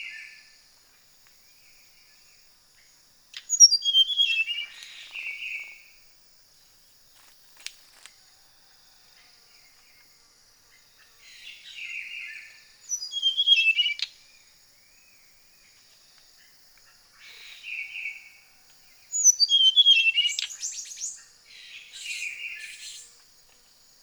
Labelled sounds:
Banggai Jungle Flycatcher (Cyornis pelingensis)
- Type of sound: song